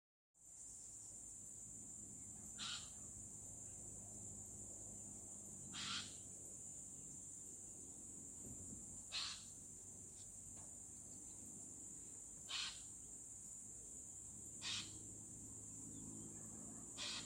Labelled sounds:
Eurasian Jay (Garrulus glandarius)
- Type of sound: call
- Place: San Giovanni in Fiore, Province of Cosenza, Calabria, Italy
- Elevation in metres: 750
- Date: 2022-06-23 12:52